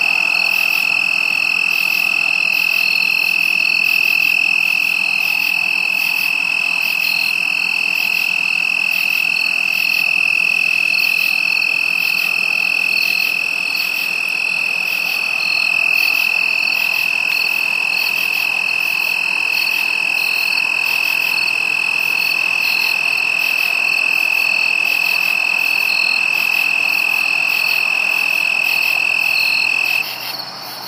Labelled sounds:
Broad-winged Tree Cricket (Oecanthus latipennis)
- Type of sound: calling song